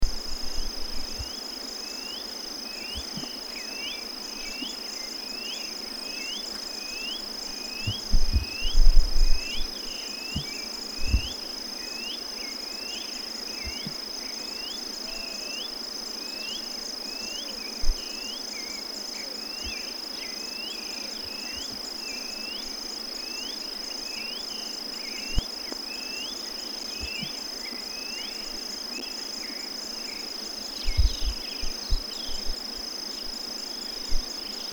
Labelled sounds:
White-bellied Seedeater (Sporophila leucoptera)
- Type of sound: song
- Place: Sapucaieira- Eunápolis, Bahia, Brazil
- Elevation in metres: 160
- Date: 2012-10-18 07:00
- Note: FNJV 30032 - Casa da Floresta